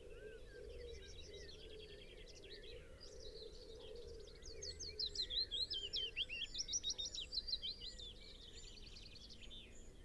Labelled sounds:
Willow Warbler (Phylloscopus trochilus)
- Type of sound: song